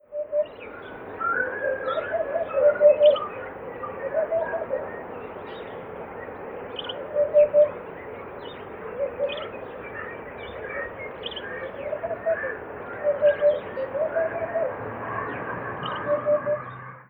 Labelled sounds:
African Hoopoe (Upupa africana)
- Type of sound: call
- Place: Klerksdorp, Southern DC, North West, South Africa
- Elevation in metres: 1300
- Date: 2019-08-12 07:00
- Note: Calling in suburban garden